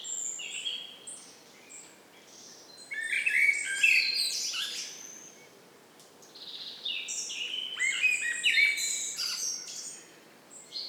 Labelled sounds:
Common Blackbird (Turdus merula)
- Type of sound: song